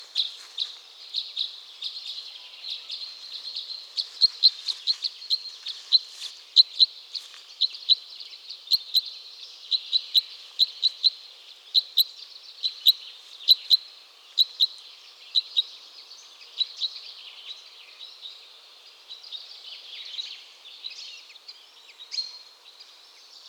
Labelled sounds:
Red Crossbill (Loxia curvirostra)
- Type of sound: flight call
- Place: Saint-Léger-en-Yvelines, Yvelines, Île-de-France, France
- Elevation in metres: 130
- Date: 2021-02-21 08:00